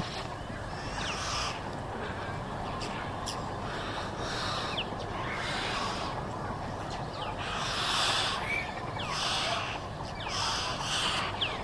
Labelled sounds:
Fawn-breasted Bowerbird (Chlamydera cerviniventris)
- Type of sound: call